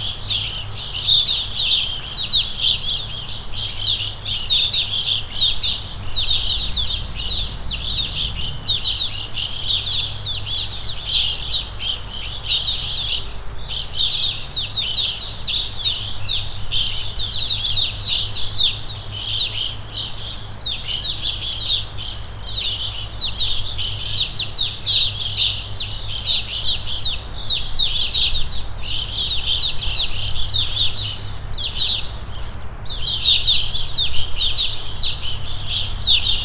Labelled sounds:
Evening Grosbeak (Hesperiphona vespertina)
- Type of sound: song